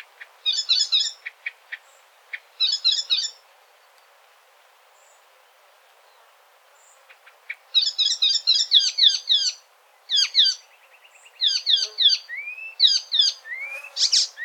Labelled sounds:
Icterine Warbler (Hippolais icterina)
- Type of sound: song